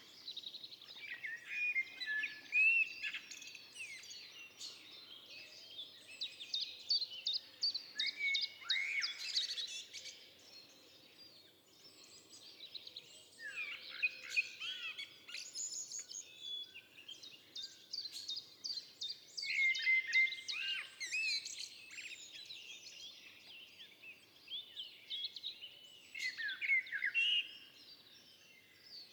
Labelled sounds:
Common Blackbird (Turdus merula)
- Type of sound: song